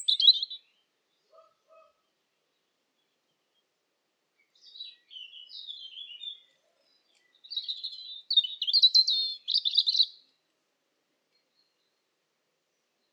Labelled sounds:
European Robin (Erithacus rubecula)
- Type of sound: song